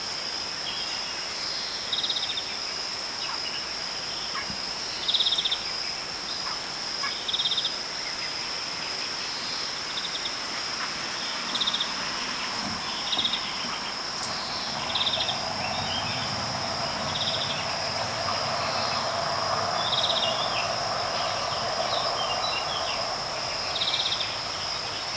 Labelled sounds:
European Greenfinch (Chloris chloris)
- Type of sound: call, song
- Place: Santiago (near Tavira), Tavira, Faro, Portugal
- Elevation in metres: 10
- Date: 2019-05-02 19:32